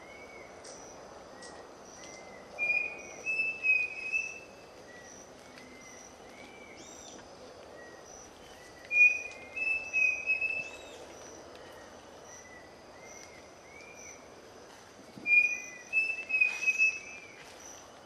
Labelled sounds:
Pavonine Cuckoo (Dromococcyx pavoninus)
- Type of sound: song
- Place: Trilha do rio - Flona de Carajás - Parauapebas, Pará, Brazil
- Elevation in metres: 150
- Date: 2023-09-07 6:20